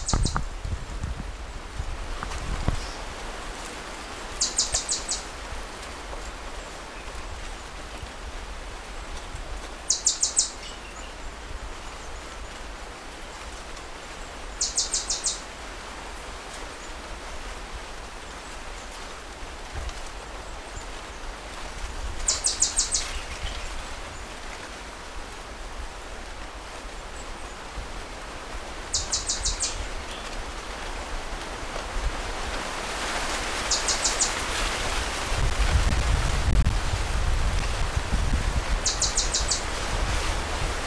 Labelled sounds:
Rote Myzomela (Myzomela irianawidodoae)
- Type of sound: song
- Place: Bolatena, Roti Island, Indonesia
- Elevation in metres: 10
- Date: 2014-03-31 13:06